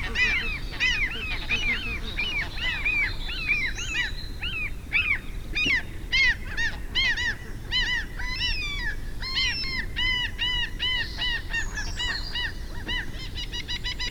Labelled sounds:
Greylag Goose (Anser anser)
- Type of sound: call